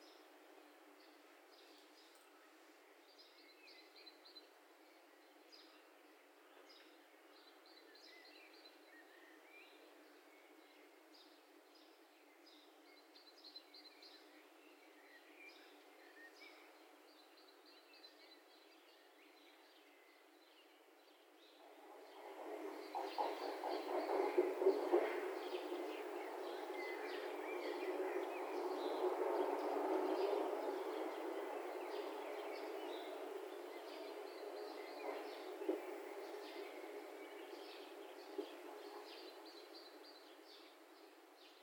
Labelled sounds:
House Sparrow (Passer domesticus)